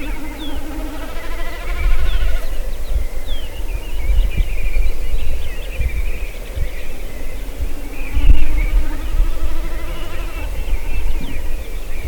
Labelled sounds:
Common Snipe (Gallinago gallinago)
- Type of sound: song